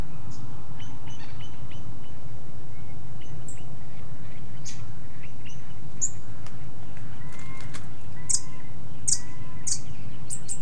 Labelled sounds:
Song Thrush (Turdus philomelos)
- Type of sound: imitation, song
- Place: Ireland, Cork, County Cork
- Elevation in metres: 70
- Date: 2021-03-08 8:00
- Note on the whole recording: Mimicry of Water Rail sharming @ 00:34